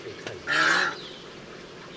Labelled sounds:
Little Egret (Egretta garzetta)
- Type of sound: call
- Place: Dongyin Vegetation Garden, Taiwan
- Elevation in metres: 20
- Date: 2021-04-18 14:00